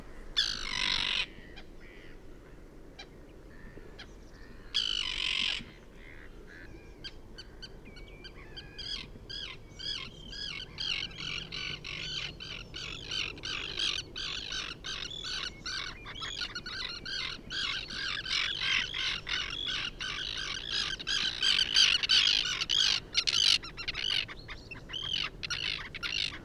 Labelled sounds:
Common Tern (Sterna hirundo)
- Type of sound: call, flight call
- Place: Vitskärsudden, Västerbottens län, Sweden
- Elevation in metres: 0
- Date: 2018-07-02 06:00